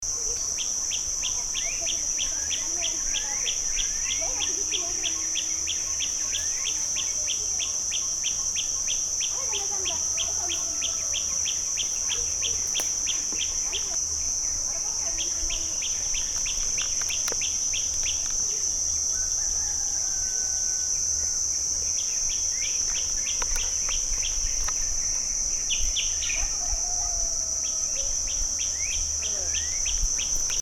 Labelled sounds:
Grey Apalis (Apalis cinerea)
- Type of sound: song
- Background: Yellow-whiskered Greenbul (Eurillas latirostris), Plain Greenbul Eurillas curvirostris (a few quiet notes making a four part song)
- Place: Tugen Hills, Kenya
- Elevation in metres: 1900
- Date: 2012-03-01 12:00